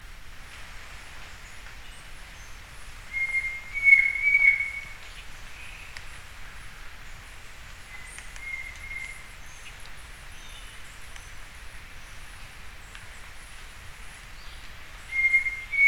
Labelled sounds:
White-bellied Antpitta (Grallaria hypoleuca)
- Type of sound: song
- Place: San Isidro lodge, Napo, Ecuador
- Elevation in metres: 1800
- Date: 2006-02-20 16:00